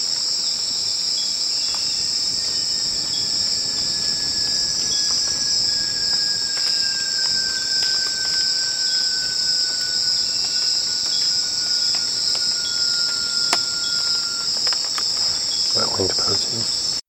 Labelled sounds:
White-winged Potoo (Nyctibius leucopterus)
- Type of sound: song
- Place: Campana, río Yarí, Colombia
- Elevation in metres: 200
- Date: 2019-08-15 17:59
- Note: This song was given in response to a whistled imitation